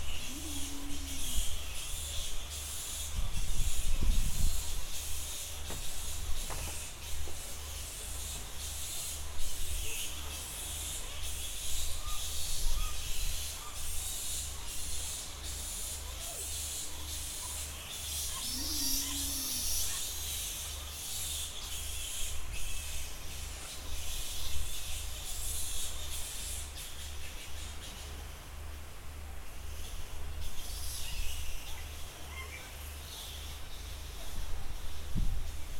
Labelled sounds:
Pied Imperial Pigeon (Ducula bicolor)
- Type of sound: call